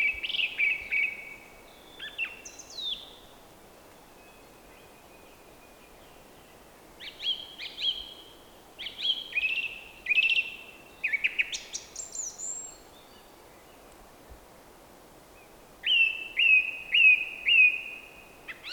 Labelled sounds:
Song Thrush (Turdus philomelos)
- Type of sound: song